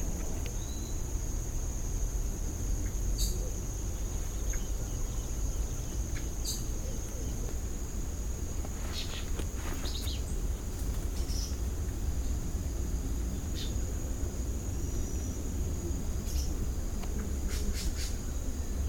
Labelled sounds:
Pale-breasted Thrush (Turdus leucomelas)
- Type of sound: call
- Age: adult
- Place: Foz do rio Sucupira, Porto Franco, Maranhão, Brazil
- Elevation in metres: 140
- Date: 2023-07-07 8:43
- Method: in the hand